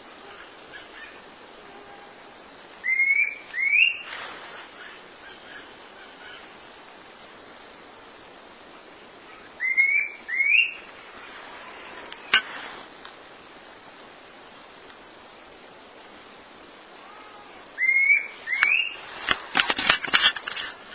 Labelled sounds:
Santa Marta Antpitta (Grallaria bangsi)
- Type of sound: song